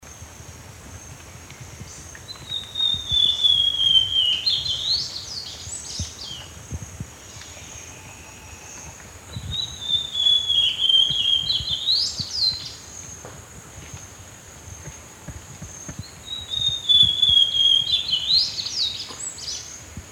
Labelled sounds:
Amazonian Grosbeak (Cyanoloxia rothschildii)
- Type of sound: song
- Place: Orellana: 'Maxus' road km 37 (27 km SSE Pompeya), Ecuador
- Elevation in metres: 250
- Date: 1994-07-07 07:45